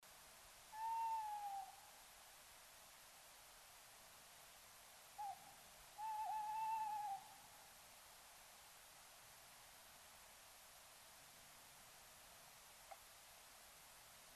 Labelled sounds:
Tawny Owl (Strix aluco)
- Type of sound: song
- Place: Haunstetter Wald, Schwaben, Bayern, Germany
- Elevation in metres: 500
- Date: 2017-02-27 19:30
- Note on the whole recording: Calling from point 163 in 3 parts, Owl Census 2017. Editing: High-pass filter, cutoff frequency 600Hz, some amplification. Equipment: Olympus WS-822 digital recorder with Audio-technica ATR 6550 shotgun